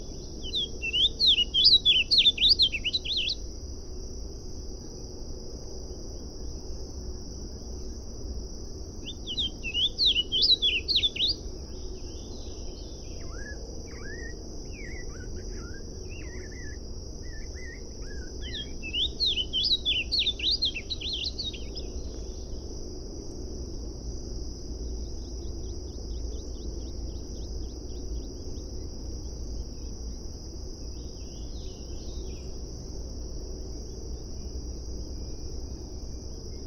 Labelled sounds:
Grey-crowned Yellowthroat (Geothlypis poliocephala)
- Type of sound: song
- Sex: male
- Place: Minatitlan, refineria de SAnta Alejandrina, Veracruz, Mexico
- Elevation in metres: 40
- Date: 2016-02-26 08:30
- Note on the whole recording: wiltronics